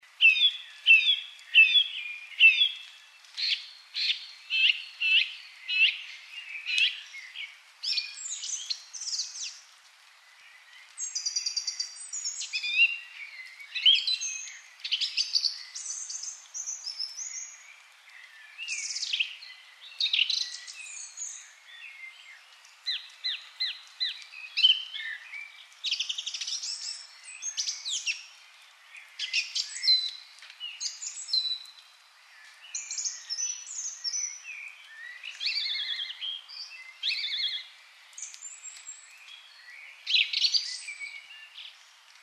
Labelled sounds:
Song Thrush (Turdus philomelos)
- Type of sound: song
- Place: Borne, Borne, Overijssel, Netherlands
- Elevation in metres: 20
- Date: 2012-05-13 08:00